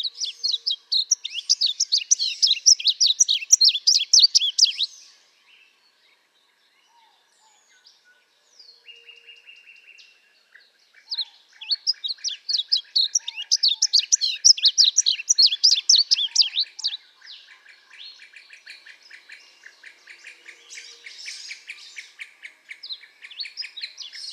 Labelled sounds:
Varied Bunting (Passerina versicolor)
- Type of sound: song